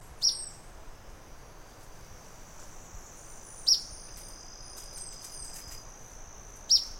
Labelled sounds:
Ornate Flycatcher (Myiotriccus ornatus)
- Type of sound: call
- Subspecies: stellatus
- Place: Mindo, Pichincha, Ecuador
- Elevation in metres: 1250
- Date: 2012-03-12